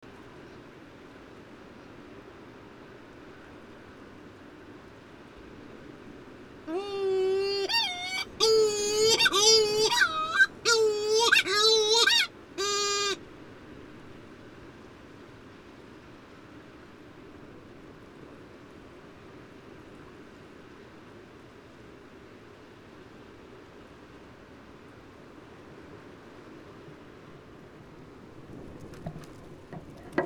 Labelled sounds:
Scopoli's Shearwater (Calonectris diomedea)
- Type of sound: song
- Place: Àrea Metropolitana de Maó (near Es Mercadal), Balearic Islands, Balearic Islands, Spain
- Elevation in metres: 10
- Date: 1998-05-07 21:00